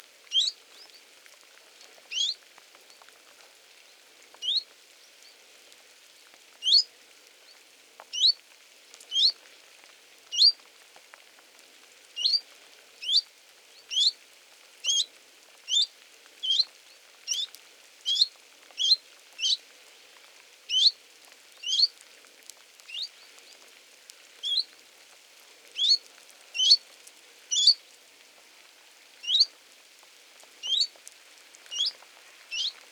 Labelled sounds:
Common Chiffchaff (Phylloscopus collybita)
- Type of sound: call
- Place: Ortenaukreis (near Sasbach), Freiburg, Baden-Württemberg, Germany
- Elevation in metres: 1200
- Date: 2020-07-15 07:00